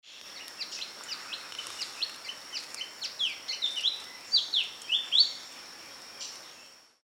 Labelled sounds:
Fairy Gerygone (Gerygone palpebrosa)
- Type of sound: call, song
- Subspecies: wahnesi
- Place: Usage headwaters, West Sepik Province, Papua New Guinea
- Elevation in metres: 950
- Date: 2009-12-10 07:05